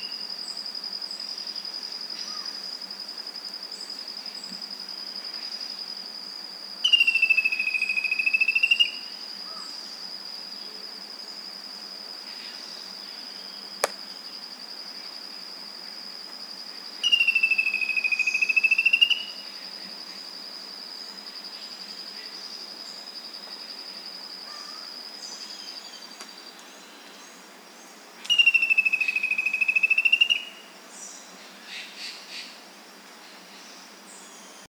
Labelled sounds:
Rufous-capped Antthrush (Formicarius colma)
- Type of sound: song